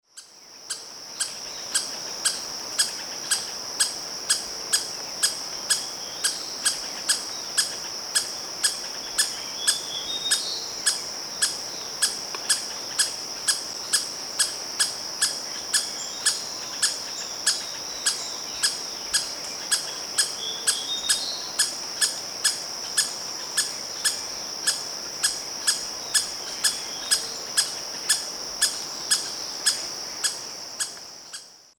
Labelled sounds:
Streaked Flycatcher (Myiodynastes maculatus)
- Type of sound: call, agitated calls
- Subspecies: chapmani
- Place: Loja: 2 km E of Macará, Ecuador
- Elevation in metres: 550